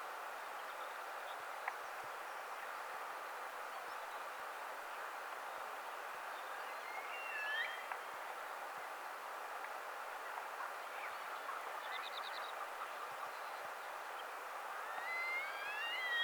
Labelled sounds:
Altai Snowcock (Tetraogallus altaicus)